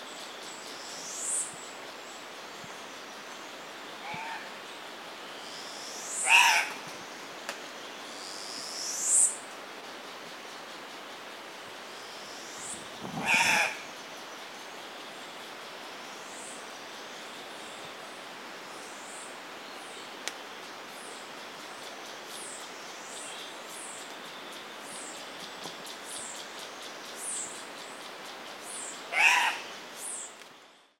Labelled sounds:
Andean Cock-of-the-rock (Rupicola peruvianus)
- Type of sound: call